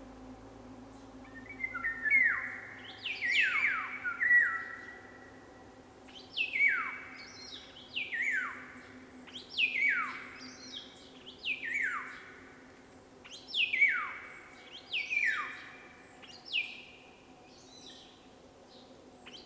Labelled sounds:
Eurasian Golden Oriole (Oriolus oriolus)